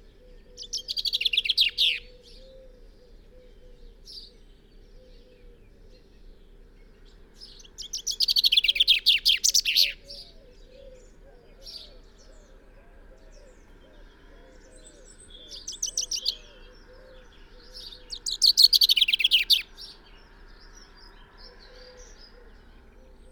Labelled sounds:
Common Chaffinch (Fringilla coelebs)
- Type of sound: song